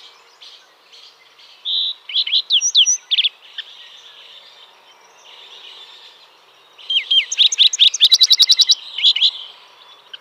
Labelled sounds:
Lark Sparrow (Chondestes grammacus)